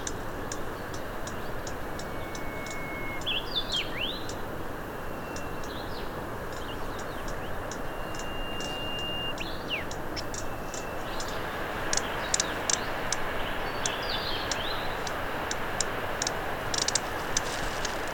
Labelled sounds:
Brown-flanked Bush Warbler (Horornis fortipes)
- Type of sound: call